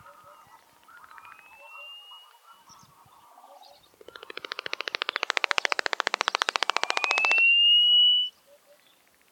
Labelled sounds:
Eastern Clapper Lark (Mirafra fasciolata)
- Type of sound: flight call
- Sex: male
- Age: adult
- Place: Emthanjeni Local Municipality, Bo-Karoo, Northern Cape, South Africa
- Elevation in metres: 1300
- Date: 2020-10-16 12:00
- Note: Calling from close by with display flight